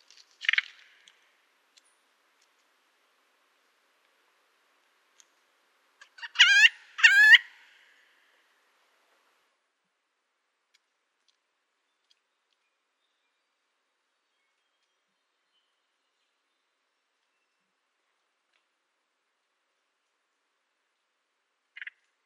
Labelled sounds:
Ruddy Foliage-gleaner (Clibanornis rubiginosus)